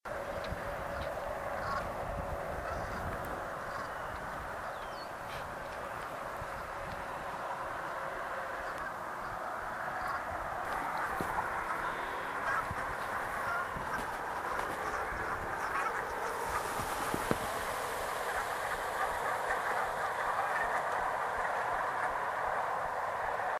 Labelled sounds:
Brant Goose (Branta bernicla)
- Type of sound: call, flight call
- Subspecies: hrota
- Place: Floyd Bennett Field, Brooklyn, New York, United States
- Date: 2013-04-14 16:30
- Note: Flushed a flock of about 200 geese to get them calling